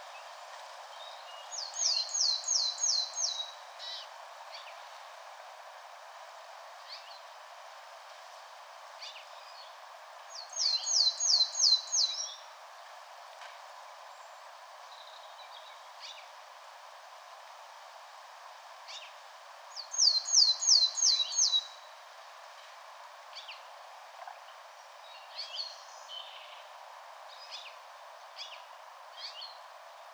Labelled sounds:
Willow Tit (Poecile montanus)
- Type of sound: song